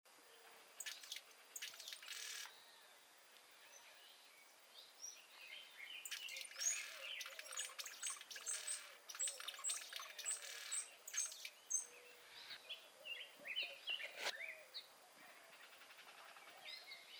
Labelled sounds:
Blue-throated Mountaingem (Lampornis clemenciae)
- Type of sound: song
- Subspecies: bessophilus
- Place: Portal, Arizona, United States
- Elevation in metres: 1400
- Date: 2011-06-07 06:20